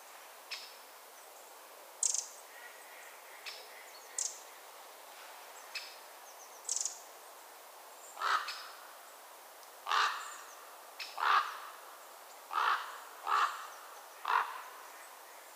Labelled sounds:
Great Spotted Woodpecker (Dendrocopos major)